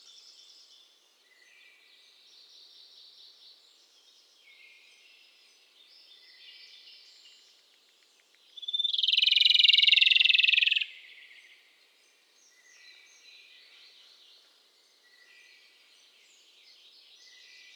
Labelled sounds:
Rufous-tailed Robin (Larvivora sibilans)
- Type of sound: song